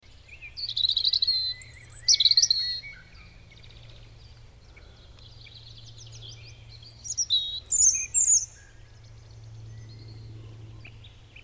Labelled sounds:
European Robin (Erithacus rubecula)
- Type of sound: Song
- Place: Roundhill area, Brockenhurst, New Forest, United Kingdom
- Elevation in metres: 20
- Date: 2012-06-04 20:15